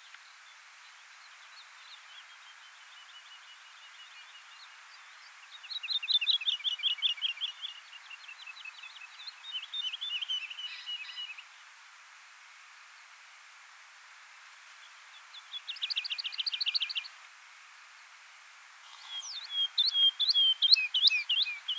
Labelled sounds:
Woodlark (Lullula arborea)
- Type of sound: display flight